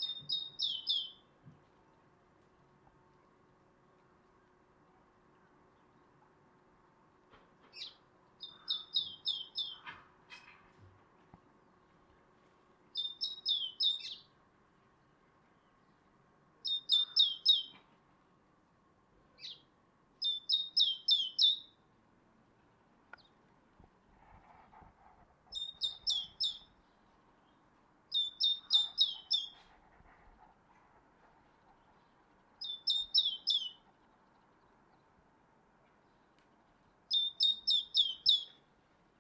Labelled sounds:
Great Tit (Parus major)
- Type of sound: song